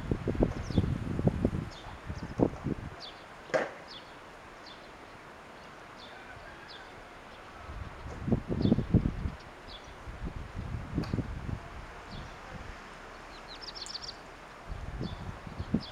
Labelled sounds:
Black Redstart (Phoenicurus ochruros)
- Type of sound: song